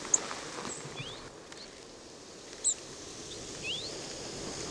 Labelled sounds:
Olive-backed Pipit (Anthus hodgsoni)
- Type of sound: flight call
- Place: Argalant, Töv, Mongolia
- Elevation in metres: 1200
- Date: 2022-09-10 08:00